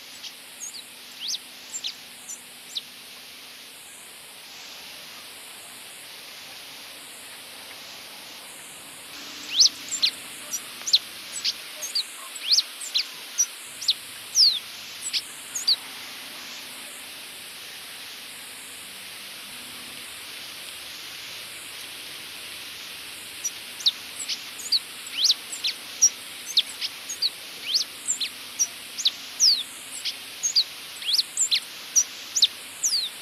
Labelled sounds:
Grey-throated Warbling Finch (Microspingus cabanisi)
- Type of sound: song